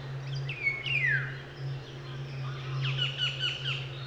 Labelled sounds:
Eurasian Golden Oriole (Oriolus oriolus)
- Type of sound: call, song
- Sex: male
- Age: adult
- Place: Suedsee, Laupheim, Biberach, Tübingen, Baden-Württemberg, Germany
- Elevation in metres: 500
- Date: 2023-05-19 11:00